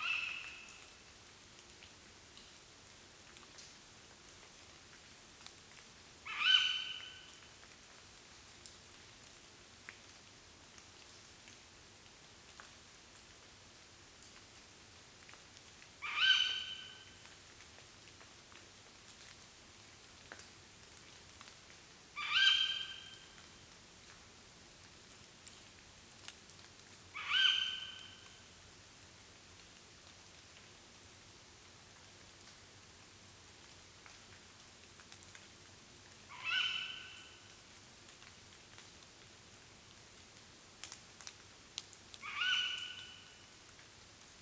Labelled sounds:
Tawny Owl (Strix aluco)